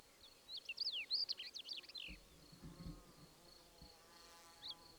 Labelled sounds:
Thekla's Lark (Galerida theklae)
- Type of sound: song
- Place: Boulemane Province, Fez-Meknès, Morocco
- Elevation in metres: 1300
- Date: 2019-05-12 08:00